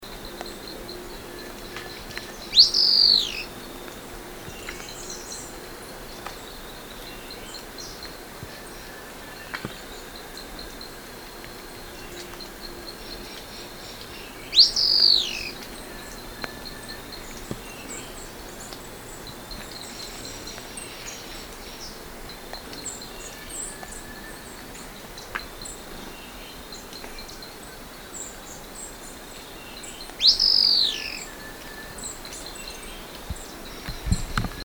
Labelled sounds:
Golden-browed Chat-Tyrant (Silvicultrix pulchella)
- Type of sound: song
- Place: Sacramento Alto, La Paz, BO, Bolivia
- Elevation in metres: 2500
- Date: 2019-10-02 08:17